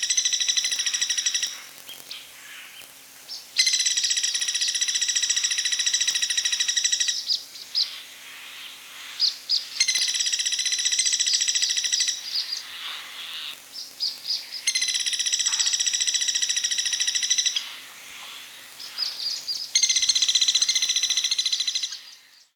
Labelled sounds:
Rufous-bellied Woodpecker (Dendrocopos hyperythrus)
- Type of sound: call